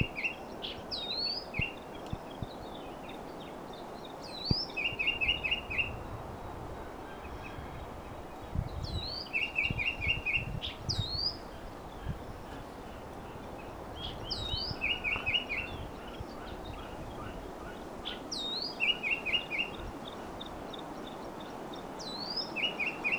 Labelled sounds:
Chestnut-vented Warbler (Curruca subcoerulea)
- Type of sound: call